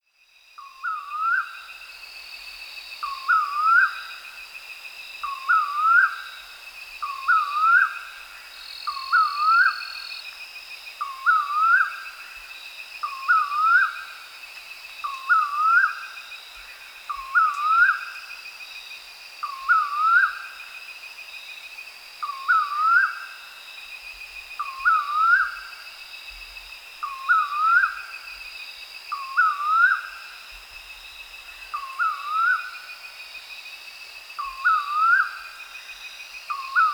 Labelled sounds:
Silky-tailed Nightjar (Antrostomus sericocaudatus)
- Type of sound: song
- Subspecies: sericocaudatus
- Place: Reserva Guaraní, Misiones, Argentina
- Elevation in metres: 460
- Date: 2018-07-17 21:30